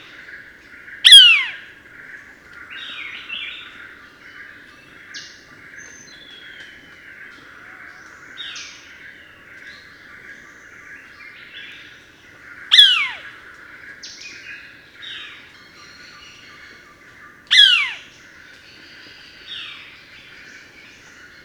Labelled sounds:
Bar-bellied Pitta (Hydrornis elliotii)
- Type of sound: call
- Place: Cat Tien National Park, Cochinchina, Vietnam
- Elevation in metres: 70
- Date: 2013-01-02 07:58